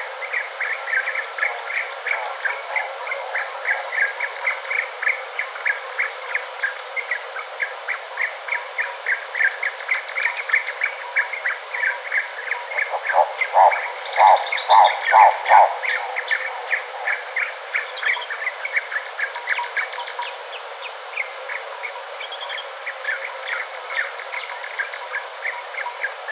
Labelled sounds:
Hartlaub's Turaco (Tauraco hartlaubi)
- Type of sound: call